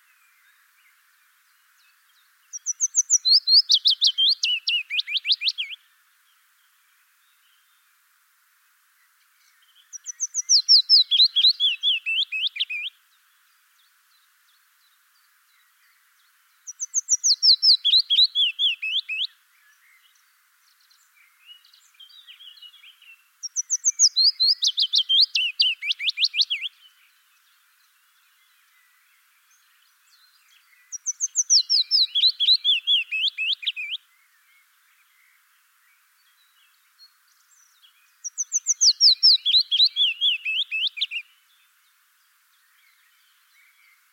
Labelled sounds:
Willow Warbler (Phylloscopus trochilus)
- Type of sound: song